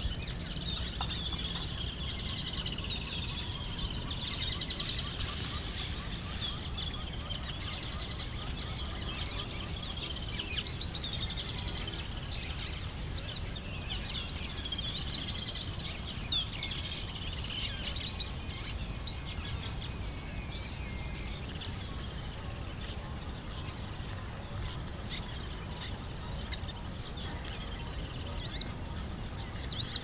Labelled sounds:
Pygmy Sunbird (Hedydipna platura)